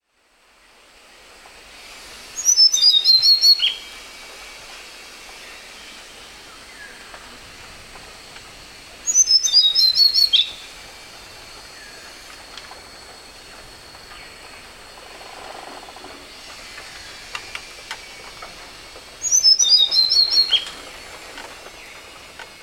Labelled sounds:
Blue-throated Blue Flycatcher (Cyornis rubeculoides)
- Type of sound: call, song
- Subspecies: dialilaemus
- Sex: male
- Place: Song Thai (Maharaj), Thung Yai Naresuan Wildlife Sanctuary, Thailand
- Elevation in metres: 480
- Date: 2015-04-14 10:00
- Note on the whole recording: Same individual as XC236786, XC236787, XC236789. Lack of obvious orange notch on blue throat but can just barely be discerned in photos. Chest pattern and flanks resemble Tickell's with clear straight demarcation and lack of obvious orange flanks